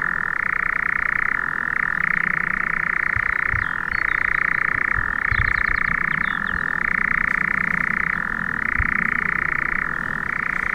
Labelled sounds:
European Nightjar (Caprimulgus europaeus)
- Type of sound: song